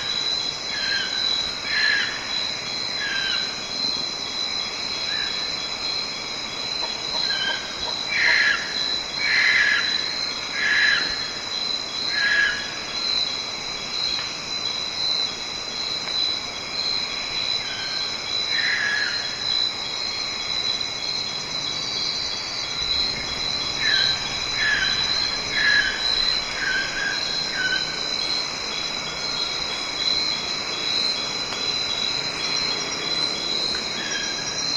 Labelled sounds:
Sulawesi Masked Owl (Tyto rosenbergii)
- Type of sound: call